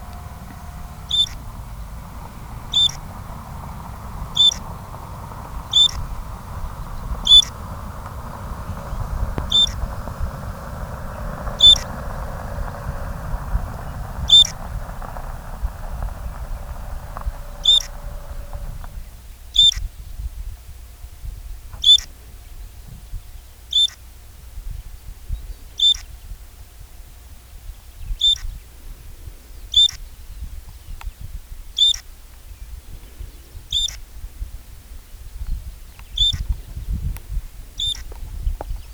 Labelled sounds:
Great Grey Shrike (Lanius excubitor)
- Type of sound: song